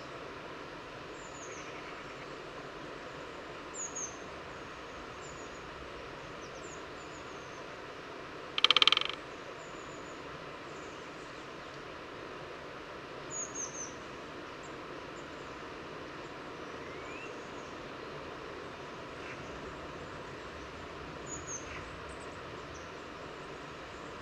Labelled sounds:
Great Spotted Woodpecker (Dendrocopos major)
- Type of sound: drumming